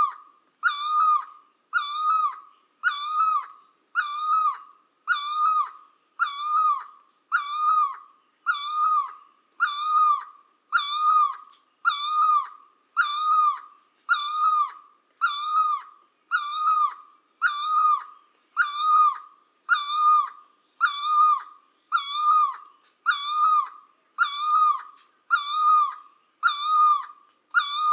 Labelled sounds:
Great Barbet (Psilopogon virens)
- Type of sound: song